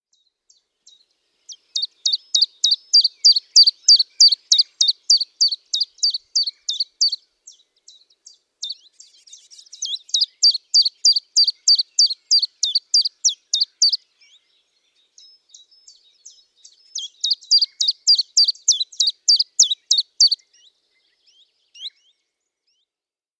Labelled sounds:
Common Chiffchaff (Phylloscopus collybita)
- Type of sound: song
- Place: Hammervatnet, Levanger, Nord-Trøndelag, Norway
- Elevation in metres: 30
- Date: 2015-05-13 11:30